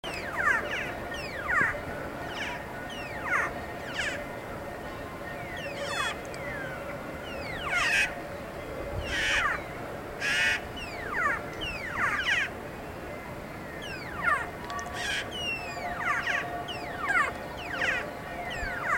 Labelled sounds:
Spotted Nutcracker (Nucifraga caryocatactes)
- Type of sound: begging call
- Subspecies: caryocatactes
- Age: juvenile
- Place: Wettersteinalm, Garmisch-Partenkirchen, Oberbayern, Bayern, Germany
- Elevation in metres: 1500
- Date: 2016-07-23 10:30